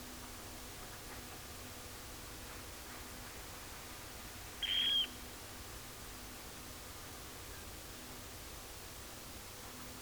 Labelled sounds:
Dunlin (Calidris alpina)
- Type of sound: nocturnal flight call
- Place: Minnertsga, Waadhoeke, Friesland, Netherlands
- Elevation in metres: 0
- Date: 2022-08-09 03:30